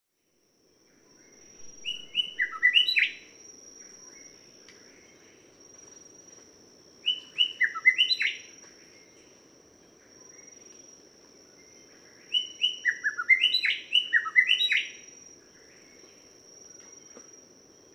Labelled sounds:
Fiji Whistler (Pachycephala vitiensis)
- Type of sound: song
- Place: Vidawa Rainforest Hike, Vidawa, Taveuni, Fiji
- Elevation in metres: 600
- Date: 2012-06-18 09:58